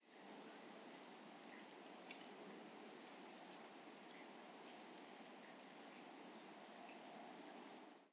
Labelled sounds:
Hawfinch (Coccothraustes coccothraustes)
- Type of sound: call
- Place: Baggböle, Umeå, Västerbottens län, Sweden
- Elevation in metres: 10
- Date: 2021-12-01 09:00